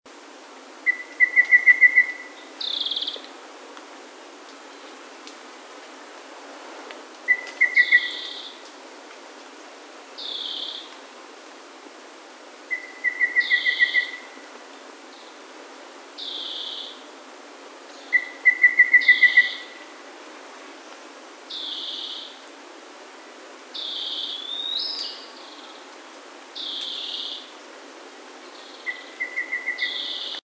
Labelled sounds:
Golden Babbler (Cyanoderma chrysaeum)
- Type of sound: song
- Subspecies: frigidum
- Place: Sumatra, Gunung Kerinci, Indonesia
- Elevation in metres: 2200
- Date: 2018-07-05 14:00